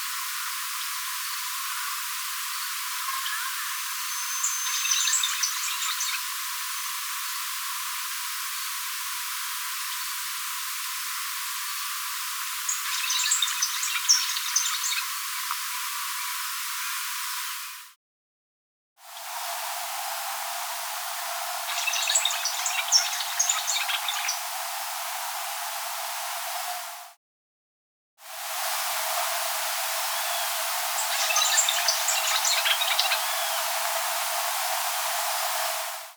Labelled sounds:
Golden-rumped Euphonia (Chlorophonia cyanocephala)